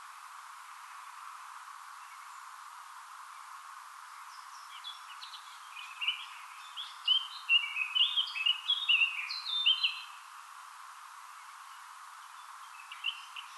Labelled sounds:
Eurasian Blackcap (Sylvia atricapilla)
- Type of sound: song